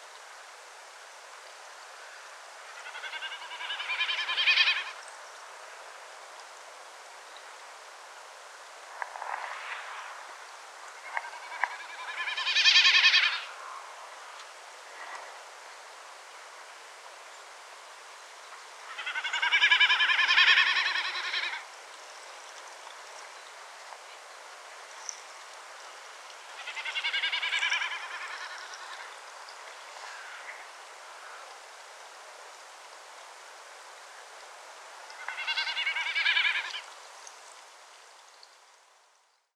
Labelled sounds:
Common Snipe (Gallinago gallinago)